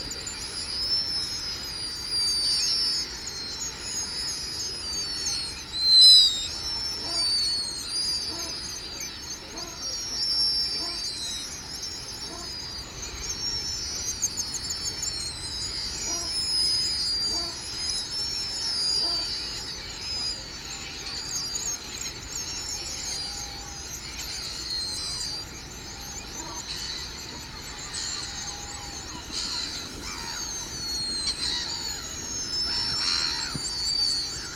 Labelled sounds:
Black Guillemot (Cepphus grylle)